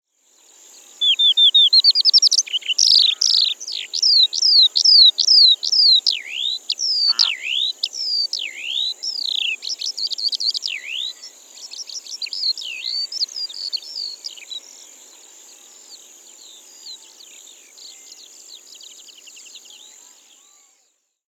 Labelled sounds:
Eurasian Skylark (Alauda arvensis)
- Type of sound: song
- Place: Waterhouse Conservation Area, Tasmania, Australia
- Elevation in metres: 10
- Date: 2020-11-23 11:30